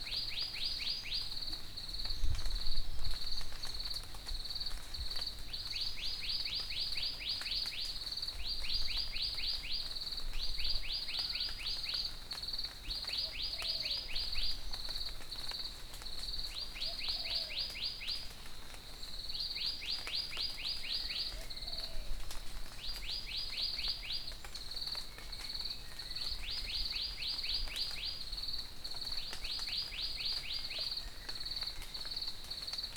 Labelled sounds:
Black-naped Monarch (Hypothymis azurea)
- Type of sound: song